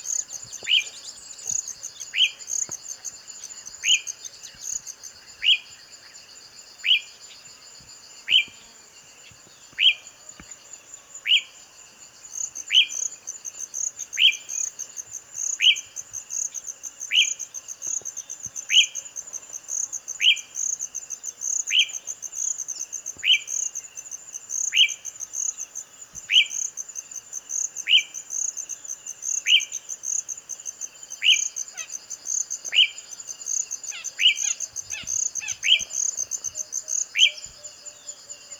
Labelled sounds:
Miombo Wren-Warbler (Calamonastes undosus)
- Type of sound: song